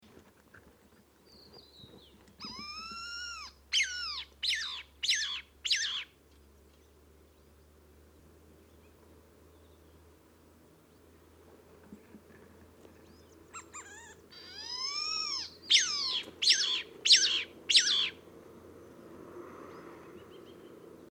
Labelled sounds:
Blood Pheasant (Ithaginis cruentus)
- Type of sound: call
- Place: Sela pass area, Arrunachal Pradesh, India
- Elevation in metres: 4000
- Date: 2019-04-25 06:30